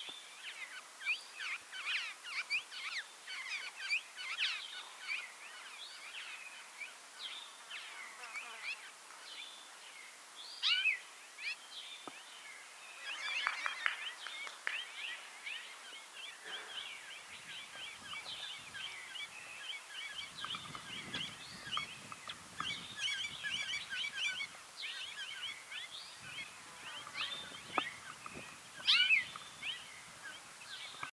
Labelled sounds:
Mongolian Finch (Bucanetes mongolicus)
- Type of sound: call